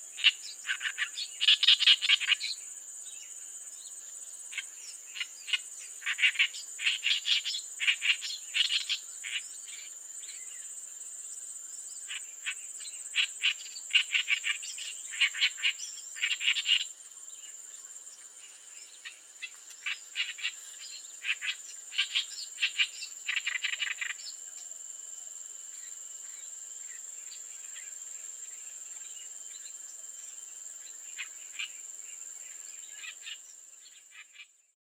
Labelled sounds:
Oriental Reed Warbler (Acrocephalus orientalis)
- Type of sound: subsong